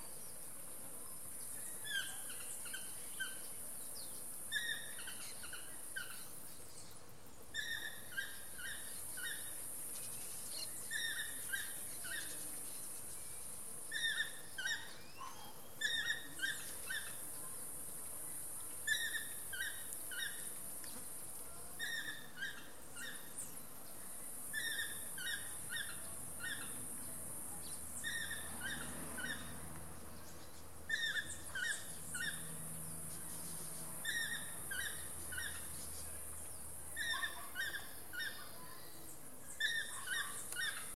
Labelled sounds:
Yellow-throated Toucan (Ramphastos ambiguus)
- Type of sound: song